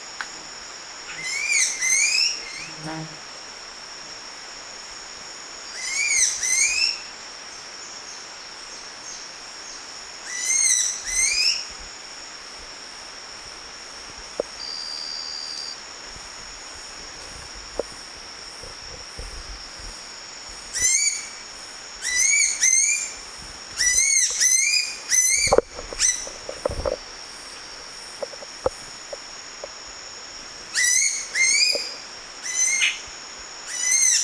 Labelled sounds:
Northern Golden Bulbul (Hypsipetes longirostris)
- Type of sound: call
- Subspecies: longirostris
- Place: North Taliabu, Kepulauan Sula, North Maluku, Indonesia
- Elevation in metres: 500
- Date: 2013-12-13 11:00